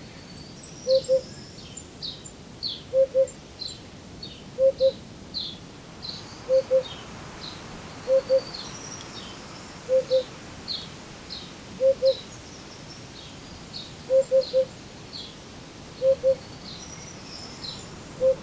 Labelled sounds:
Eurasian Hoopoe (Upupa epops)
- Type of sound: song